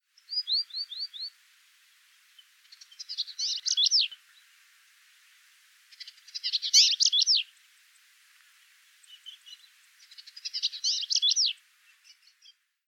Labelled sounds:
Village Indigobird (Vidua chalybeata)
- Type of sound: call
- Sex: male
- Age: adult
- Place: City of Matlosana (near Klerksdorp), Southern DC, North West, South Africa
- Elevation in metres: 1300
- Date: 2020-01-26 15:00
- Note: Bird calling from telephone wire